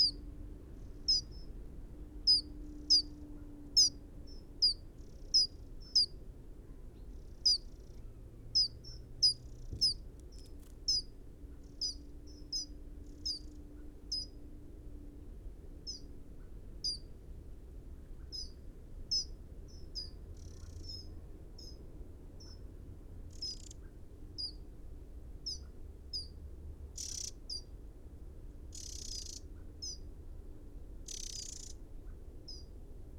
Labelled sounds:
Dunnock (Prunella modularis)
- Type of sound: alarm call